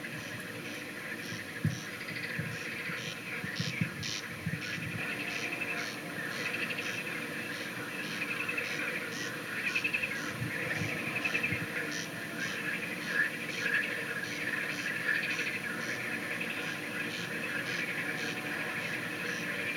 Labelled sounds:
Corn Crake (Crex crex)
- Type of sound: song
- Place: Marcey-les-Grèves, Manche, Normandie, France
- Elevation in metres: 10
- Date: 2014-06-24 23:00
- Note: Migrateur - chanteur dans le marais du Vergon